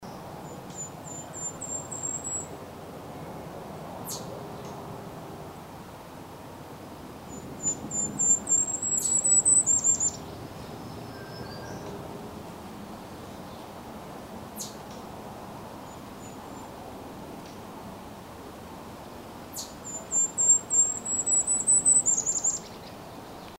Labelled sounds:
Golden-crowned Kinglet (Regulus satrapa)
- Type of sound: song
- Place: New Found Gap, North Carolina, United States
- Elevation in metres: 1500
- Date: 2013-05-25 10:30
- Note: Singing from pines and birch